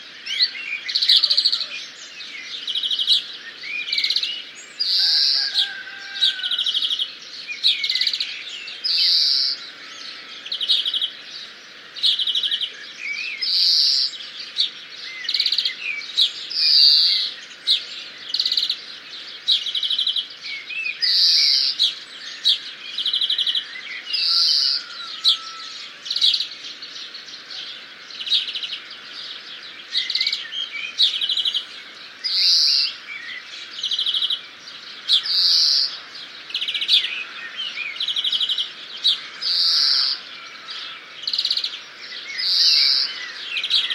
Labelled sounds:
European Greenfinch (Chloris chloris)
- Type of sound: song
- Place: Gerani, Chania, Crete, Greece
- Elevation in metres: 10
- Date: 2013-05-09 06:30